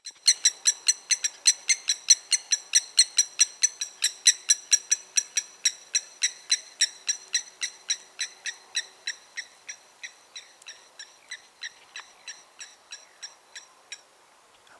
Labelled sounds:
Blacksmith Lapwing (Vanellus armatus)
- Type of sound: alarm call
- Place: Kruger Park (near Sabie Park), Ehlanzeni, Mpumalanga, South Africa
- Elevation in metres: 300
- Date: 2018-07-26 07:28